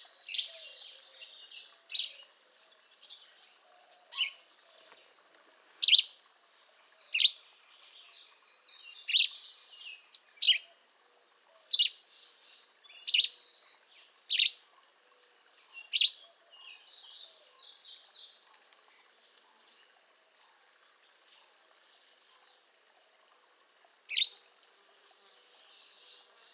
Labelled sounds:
Yellow-green Vireo (Vireo flavoviridis)
- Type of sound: song